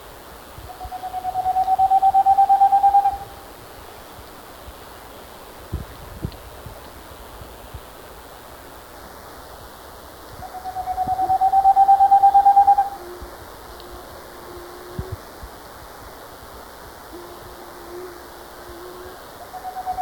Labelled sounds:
Moustached Antpitta (Grallaria alleni)
- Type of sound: song